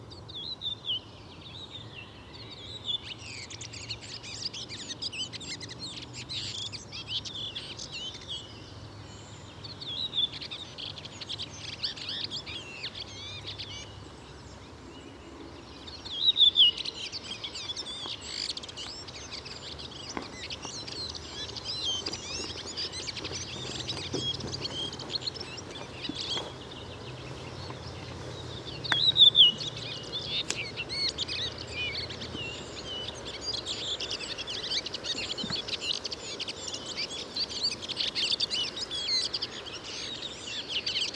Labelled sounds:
Redwing (Turdus iliacus)
- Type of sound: song
- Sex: male
- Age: adult
- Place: Nittedal Municipality, Akershus, Norway
- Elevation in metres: 160
- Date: 2022-05-14 09:02
- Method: in the hand